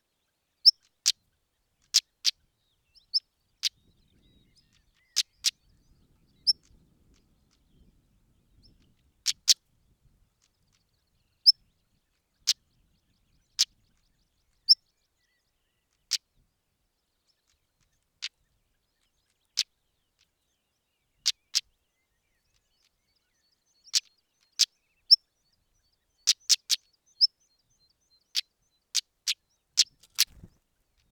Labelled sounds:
European Stonechat (Saxicola rubicola)
- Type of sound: alarm call